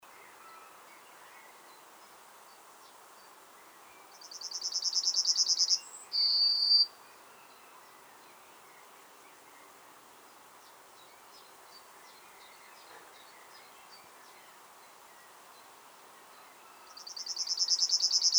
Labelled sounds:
Yellowhammer (Emberiza citrinella)
- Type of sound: song
- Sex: male
- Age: adult
- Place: D, NW, GL, Orchard near Benninghausen, Germany
- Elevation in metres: 190
- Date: 2020-07-12 14:12
- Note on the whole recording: Same bird as in XC575228